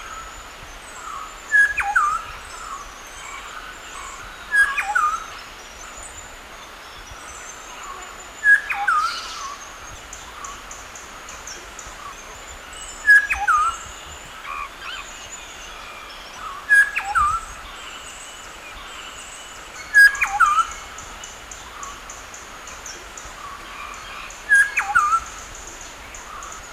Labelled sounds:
Black-hooded Oriole (Oriolus xanthornus)
- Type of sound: song